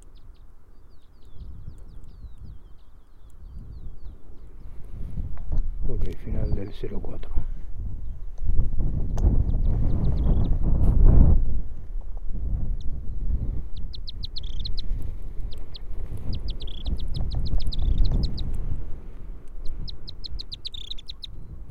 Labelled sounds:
Buff-winged Cinclodes (Cinclodes fuscus)
- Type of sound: song